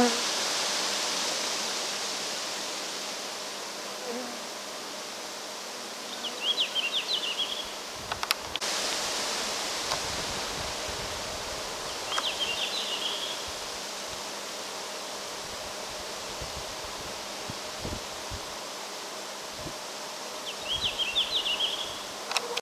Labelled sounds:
Red-flanked Bluetail (Tarsiger cyanurus)